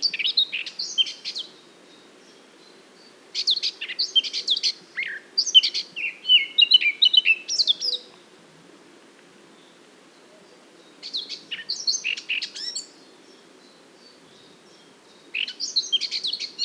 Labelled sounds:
Eurasian Blackcap (Sylvia atricapilla)